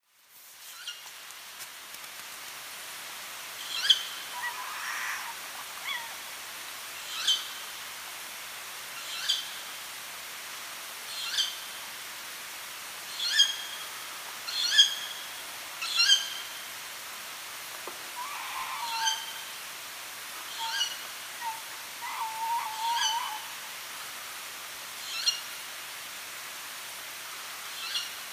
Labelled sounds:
Tawny Owl (Strix aluco)
- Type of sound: call, song
- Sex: male
- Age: juvenile
- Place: Avesa, Verona, Veneto, Italy
- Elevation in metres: 100
- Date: 2017-07-19 04:30
- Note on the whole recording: Tawny Owl: call of a juvenile, song of a male; Little Owl: alarm calls